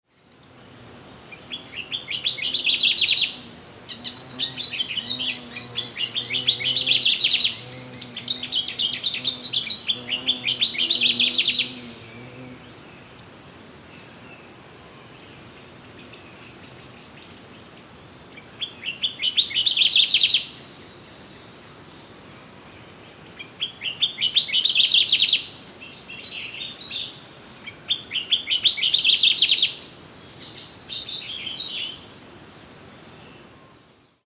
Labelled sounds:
Two-banded Warbler (Myiothlypis bivittata)
- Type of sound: duet, song
- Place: Jujuy: PN Calilegua, Argentina
- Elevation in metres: 1500
- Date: 2000-02-02 07:30
- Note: Tape ref. B 369-399